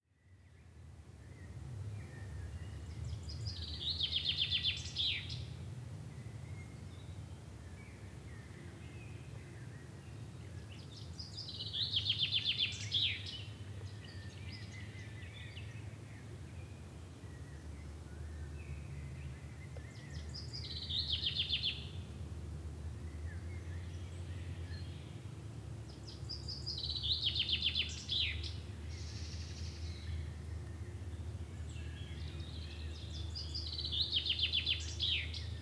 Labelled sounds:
Common Chaffinch (Fringilla coelebs)
- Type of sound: song
- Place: Naturpark Stromberg-Heuchelberg, Baden-Württemberg, Germany
- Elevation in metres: 400
- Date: 2020-04-11 16:44